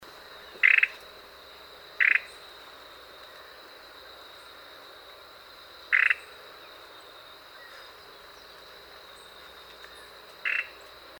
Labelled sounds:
Ochre-faced Tody-Flycatcher (Poecilotriccus plumbeiceps)
- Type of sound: call
- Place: Jundiaí, SP. Serra do Japi, Brazil
- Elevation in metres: 950
- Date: 2006-08-20 08:30
- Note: Edge of secondary montane forest